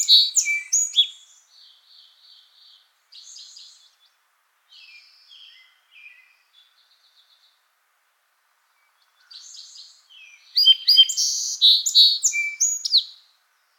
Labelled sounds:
Song Sparrow (Melospiza melodia)
- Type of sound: song